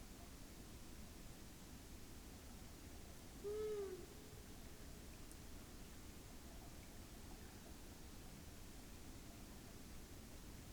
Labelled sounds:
Long-eared Owl (Asio otus)